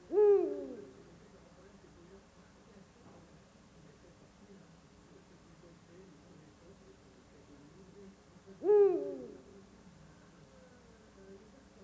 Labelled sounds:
Eurasian Eagle-Owl (Bubo bubo)
- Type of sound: song